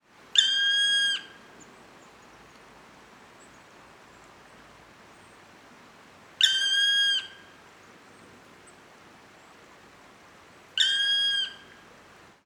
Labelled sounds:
Black Woodpecker (Dryocopus martius)
- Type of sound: call
- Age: adult
- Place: Arrondissement de Villefranche-sur-Saône (near Cours), Rhône, Auvergne-Rhône-Alpes, France
- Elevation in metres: 650
- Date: 2022-03-07 08:00